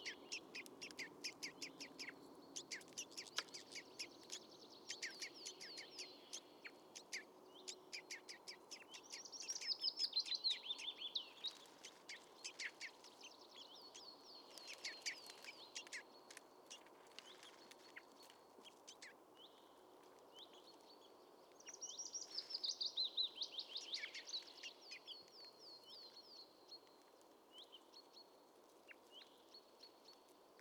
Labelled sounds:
Parrot Crossbill (Loxia pytyopsittacus)
- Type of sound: call
- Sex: female, male
- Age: juvenile
- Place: Tivedens National Park, Västergötland, Sweden
- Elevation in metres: 170
- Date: 2016-03-19 10:08
- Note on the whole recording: Feeding family group